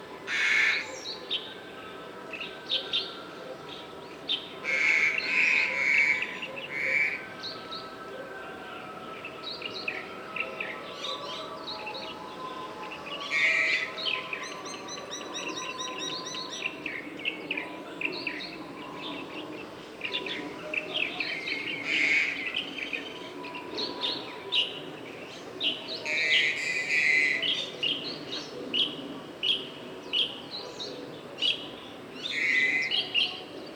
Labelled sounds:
Black-collared Starling (Gracupica nigricollis)
- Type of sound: call
- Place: Jinshan District, Taiwan
- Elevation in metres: 10
- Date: 2021-04-12 18:00